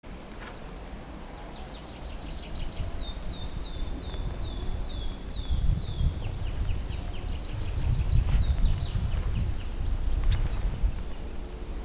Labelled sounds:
Tree Pipit (Anthus trivialis)
- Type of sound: song
- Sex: male
- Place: Medvedevskiy rayon, Mari El Republic, Russian Federation
- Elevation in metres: 110
- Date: 2014-06-22 08:30
- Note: full song of the male in sphagnum bogs population